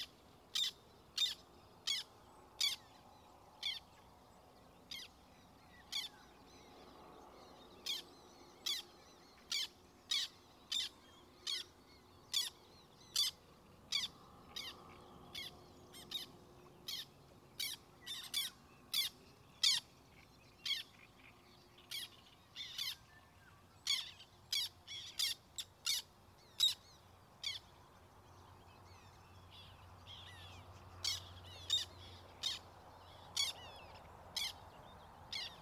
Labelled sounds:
Black Tern (Chlidonias niger)
- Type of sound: alarm call